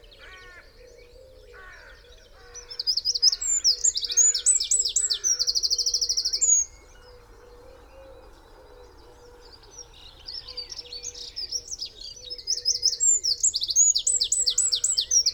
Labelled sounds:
Eurasian Wren (Troglodytes troglodytes)
- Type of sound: song